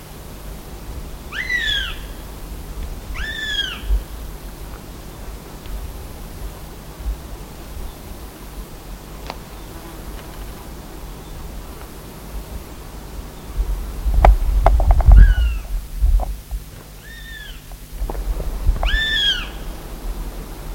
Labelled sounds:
Sichuan Jay (Perisoreus internigrans)
- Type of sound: call